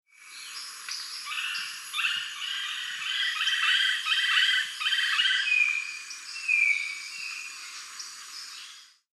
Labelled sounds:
Golden-naped Woodpecker (Melanerpes chrysauchen)
- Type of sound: call
- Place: Esquinas lodge, Piedras Blancas NP, Puntarenas, Costa Rica
- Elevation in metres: 100
- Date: 2010-03-21 09:50
- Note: (Background: Chestnut-backed Antbird, Long-billed Gnatwren)